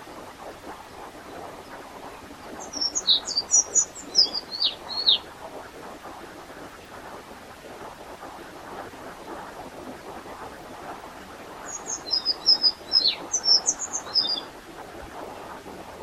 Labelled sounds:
Semicollared Flycatcher (Ficedula semitorquata)